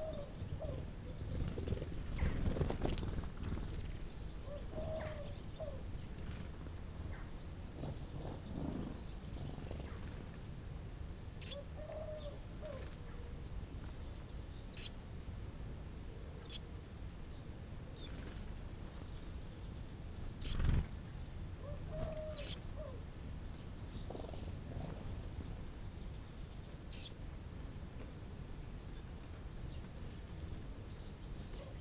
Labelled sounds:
Eurasian Wren (Troglodytes troglodytes)
- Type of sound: call